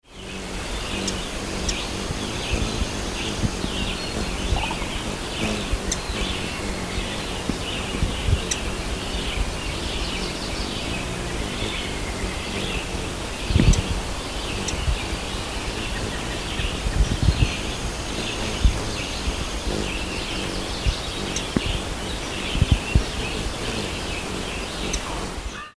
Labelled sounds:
Ruby-throated Hummingbird (Archilochus colubris)
- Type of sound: call
- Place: Geale Island, Lake Catchacoma, Ontario, Canada
- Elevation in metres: 295
- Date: 2011-07-23 5:41
- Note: Queit calls and wing noise from female (or young male?) flycatching 4-6 m. off ground in mostly coniferous forest dominated by hemlock